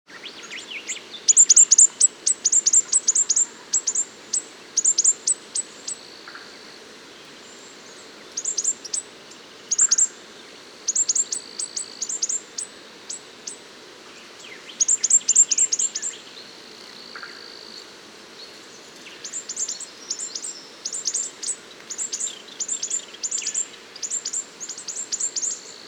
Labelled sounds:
Buff-rumped Thornbill (Acanthiza reguloides)
- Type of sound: call
- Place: Gulpa Forest, Deniliquin NSW, Australia
- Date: 2011-12-20 09:41